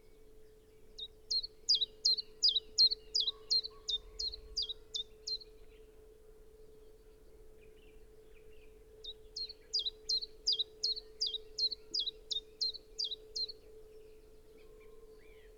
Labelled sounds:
Common Chiffchaff (Phylloscopus collybita)
- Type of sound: song